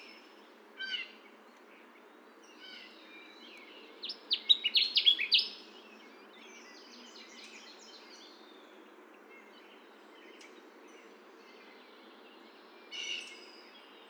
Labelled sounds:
Connecticut Warbler (Oporornis agilis)
- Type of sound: song